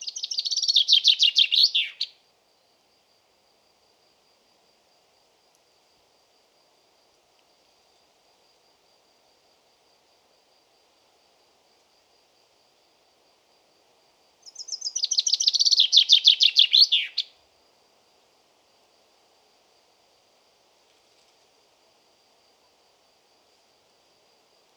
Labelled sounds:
Common Chaffinch (Fringilla coelebs)
- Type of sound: song